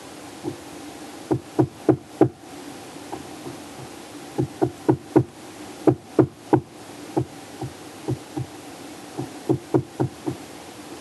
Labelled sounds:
Black Woodpecker (Dryocopus martius)
- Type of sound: drumming
- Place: Augsburg, Bavarian Swabia, Bavaria, Germany
- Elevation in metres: 500
- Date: 2015-11-23 15:00
- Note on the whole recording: part 7 of 7 - 1hour "working with territoral calls[part 4+6] - alarm calls - and flight call[part 7]"----here: at 09:26 the woodpecker flighs away[weak wing-sound?) -and at 09:37 flight call part1- XC292491 - part2- XC292492 - part3- XC292493 - part4- XC292495 - part5- XC292494 - part6- XC292496 - part7- XC292498 in mixed forest -- sound was trapped